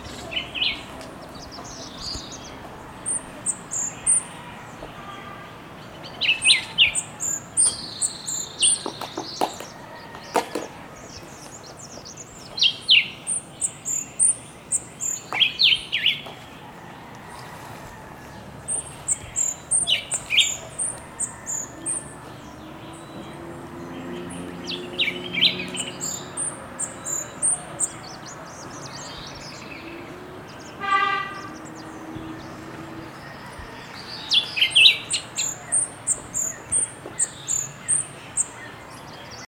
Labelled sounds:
Puerto Rican Spindalis (Spindalis portoricensis)
- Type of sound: song